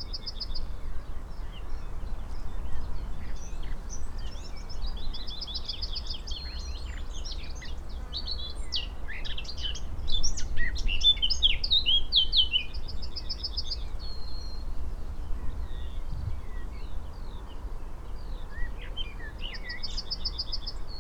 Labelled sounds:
Eurasian Blackcap (Sylvia atricapilla)
- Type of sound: song